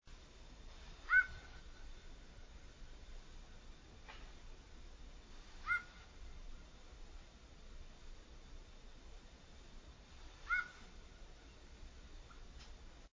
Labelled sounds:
White-necked Thrush (Turdus albicollis)
- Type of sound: call
- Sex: female, male
- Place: Reserva Guaraní, Misiones, -26.55, -54.13, Argentina
- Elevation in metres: 460
- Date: 2005-04-05 08:00
- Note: Calls of a thrush of unknown sex. Near a mixed flock